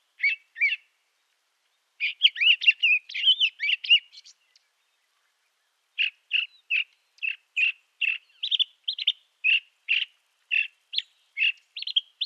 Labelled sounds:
Crissal Thrasher (Toxostoma crissale)
- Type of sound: song